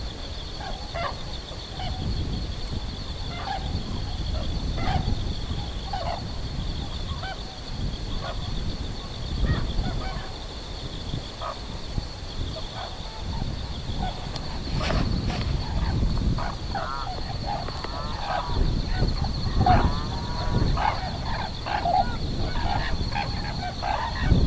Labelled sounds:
Brolga (Antigone rubicunda)
- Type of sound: call, flight call
- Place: Bromfield Swamp, Queensland, Australia
- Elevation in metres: 750
- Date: 2020-07-27 17:30
- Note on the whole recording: Coming in to roost and joining some birds already present